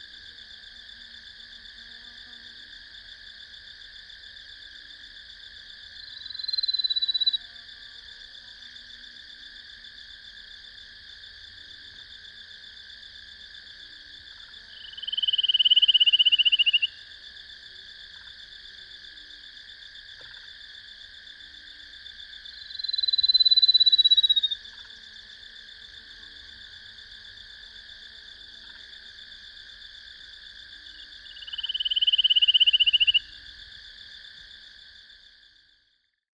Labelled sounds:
Rufous Songlark (Cincloramphus mathewsi)
- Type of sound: song